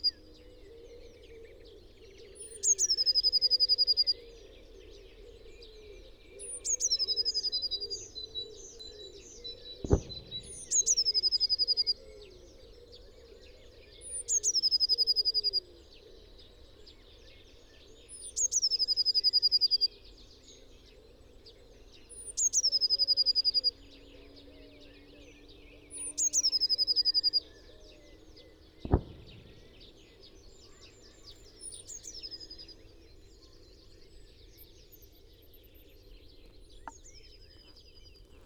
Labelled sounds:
Eurasian Blue Tit (Cyanistes caeruleus)
- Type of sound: song
- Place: Ryedale District (near Helperthorpe), North Yorkshire, England, United Kingdom
- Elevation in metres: 80
- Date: 2016-04-20 05:40
- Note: Blue tit song ..? not filtered ... parabolic ... background noise